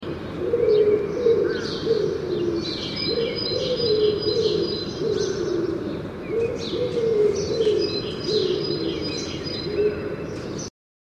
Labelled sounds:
Common Wood Pigeon (Columba palumbus)
- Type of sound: song
- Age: adult
- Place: Villeurbanne, Rhône, Auvergne-Rhône-Alpes, France
- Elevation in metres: 170
- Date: 2020-03-21 08:00